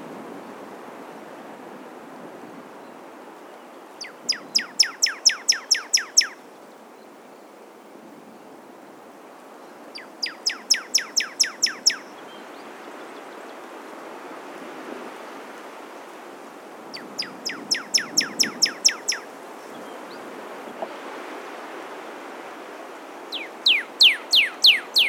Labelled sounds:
Pyrrhuloxia (Cardinalis sinuatus)
- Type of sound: song